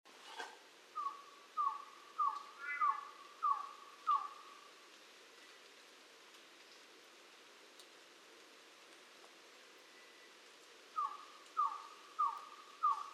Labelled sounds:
Mountain Trogon (Trogon mexicanus)
- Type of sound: song
- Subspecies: mexicanus
- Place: Campamento El Triunfo, Chiapas, Mexico
- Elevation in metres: 2000
- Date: 2015-03-24 10:50
- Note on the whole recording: different individual from any recorded before (No 3); interval shortened at 1:45